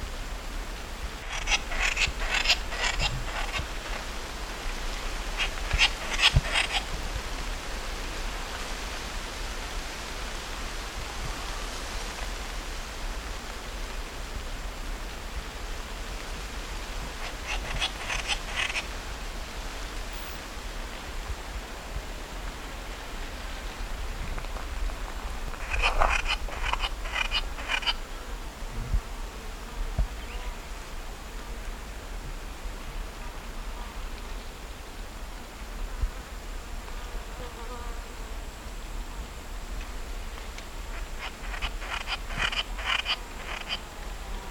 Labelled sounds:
Black-crowned Tityra (Tityra inquisitor)
- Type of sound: call
- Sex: female, male
- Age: adult
- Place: Canaã dos Carajás, Canaã dos Carajás, Pará, Brazil
- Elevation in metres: 300
- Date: 2019-07-13 11:14